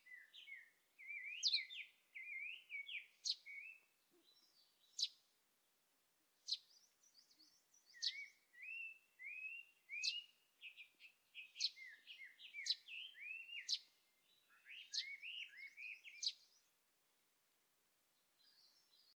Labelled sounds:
Russet Sparrow (Passer cinnamomeus)
- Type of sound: call